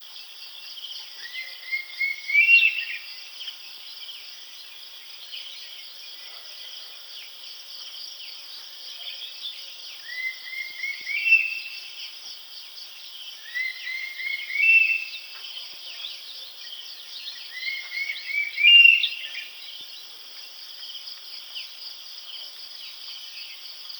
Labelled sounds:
Changeable Hawk-Eagle (Nisaetus cirrhatus)
- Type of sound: call
- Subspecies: andamanensis
- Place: Wild Grass Resort, Chidiya Tapu, South Andaman, Andaman and Nicobar Islands, India
- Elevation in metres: 30
- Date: 2016-12-12 09:00